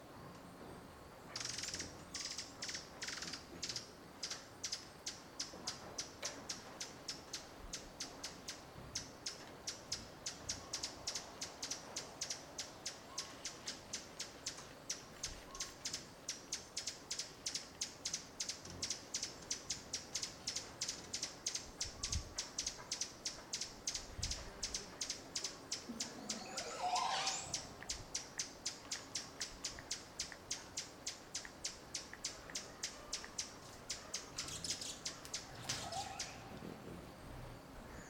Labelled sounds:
Rufous-tailed Hummingbird (Amazilia tzacatl)
- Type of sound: alarm call
- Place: Reserva El Jaguar, Jinotega, Nicaragua
- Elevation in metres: 1300
- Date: 2017-03-06 13:00